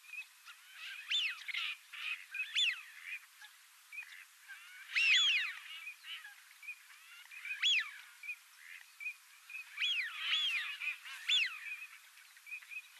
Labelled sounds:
Eurasian Wigeon (Mareca penelope)
- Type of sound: call
- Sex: male
- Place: Marais du Cotentin et du Bessin - Territoire Natural Regional Park (near Saint-Côme-du-Mont), Manche, Normandie, France
- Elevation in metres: 0
- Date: 2019-03-24 15:00